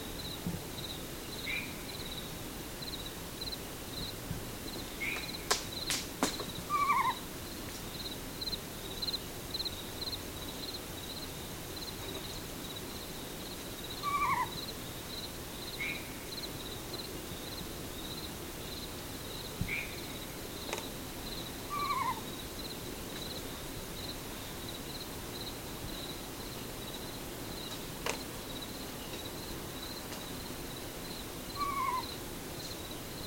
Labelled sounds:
Western Screech Owl (Megascops kennicottii)
- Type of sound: begging call